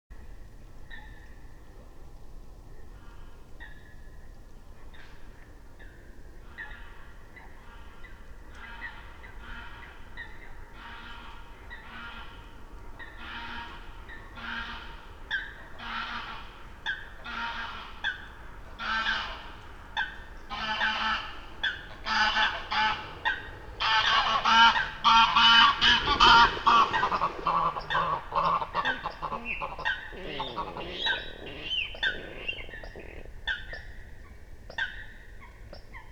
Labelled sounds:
Greylag Goose (Anser anser)
- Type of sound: call
- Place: Trehörningen, Rimbo, Uppland, Sweden
- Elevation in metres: 20
- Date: 2023-04-17 21:33